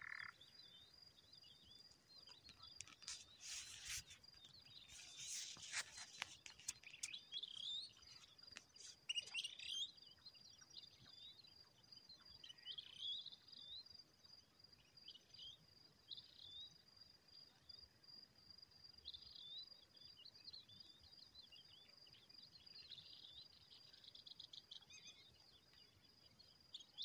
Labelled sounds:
Long-tailed Nightjar (Caprimulgus climacurus)
- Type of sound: song